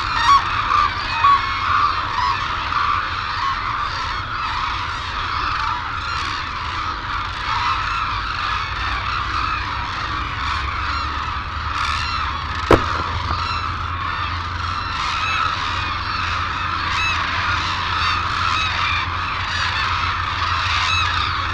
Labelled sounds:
Hooded Crane (Grus monacha)